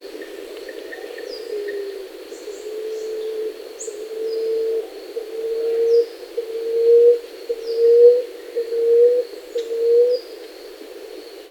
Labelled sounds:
Pacific Emerald Dove (Chalcophaps longirostris)
- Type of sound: call, song
- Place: Maleny, Sunshine Coast Regional, Queensland, Australia
- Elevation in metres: 420
- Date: 2017-01-05 07:00